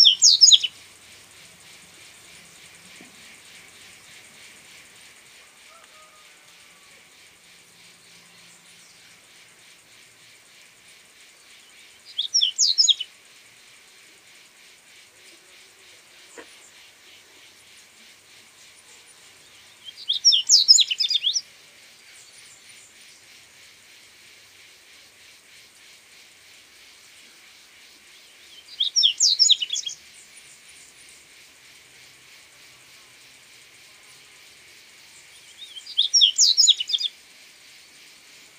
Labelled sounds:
Yellow-bellied Seedeater (Sporophila nigricollis)
- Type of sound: song